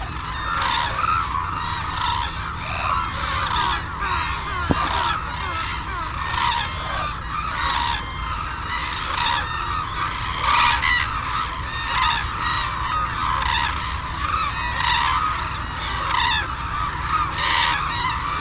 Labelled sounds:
Hooded Crane (Grus monacha)